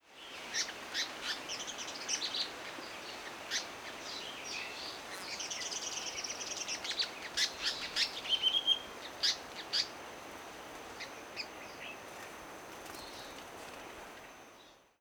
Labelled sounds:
Mascarene Paradise Flycatcher (Terpsiphone bourbonnensis)
- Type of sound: call, song
- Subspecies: desolata
- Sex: male
- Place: Savanne Hiking Trail, Black River Gorges National Park, Black River Gorges National Park, Savanne District, Mauritius
- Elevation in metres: 700
- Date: 2017-10-05 15:10